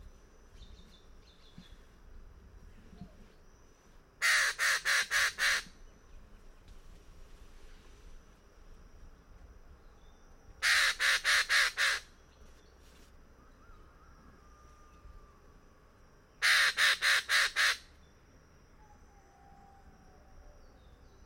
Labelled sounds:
Magnificent Bird-of-paradise (Diphyllodes magnificus)
- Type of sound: call